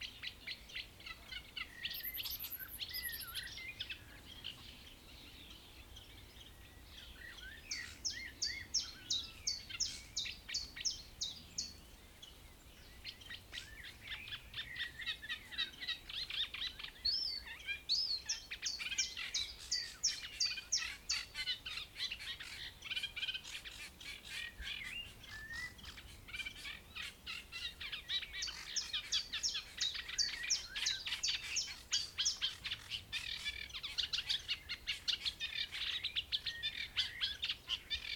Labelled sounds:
Eurasian Reed Warbler (Acrocephalus scirpaceus)
- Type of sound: song